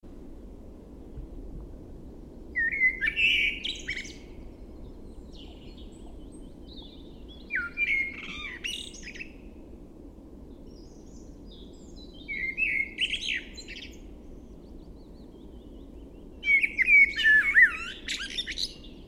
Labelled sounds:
Common Blackbird (Turdus merula)
- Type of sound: song
- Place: Jönköping, Jönköpings län, Sweden
- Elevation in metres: 220
- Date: 2014-04-24 07:00